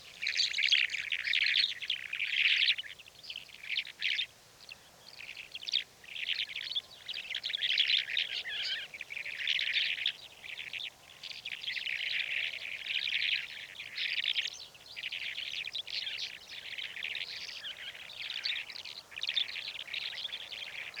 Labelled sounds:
Calandra Lark (Melanocorypha calandra)
- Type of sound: call, flight call
- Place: Mas Chauvet / ISTRES, France
- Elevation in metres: 30
- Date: 2021-11-21 10:00